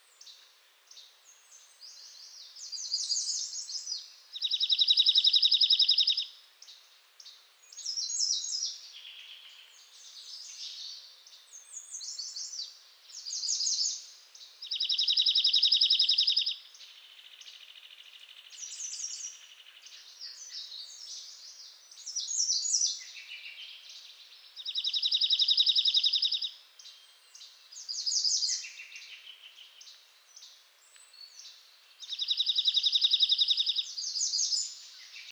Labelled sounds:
Dark-eyed Junco (Junco hyemalis)
- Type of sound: song